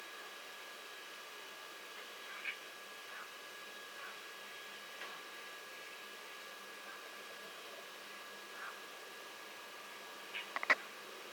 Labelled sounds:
Purple Heron (Ardea purpurea)
- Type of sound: nocturnal flight call
- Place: Plaça Vila VNG - Catalunya, Spain
- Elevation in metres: 20
- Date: 2021-04-27 04:01